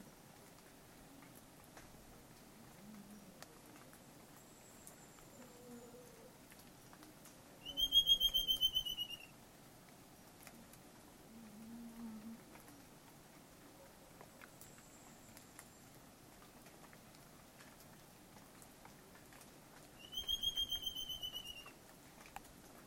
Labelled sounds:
Slaty-crowned Antpitta (Grallaricula nana)
- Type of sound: song